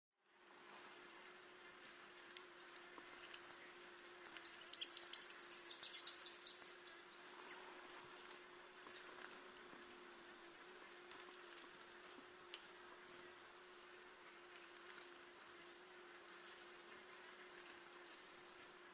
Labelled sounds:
Bluish Flowerpiercer (Diglossa caerulescens)
- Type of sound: call, song
- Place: Chamicero del Perijá Proaves Reserve, Cesar, Colombia
- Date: 2021-11-12 07:30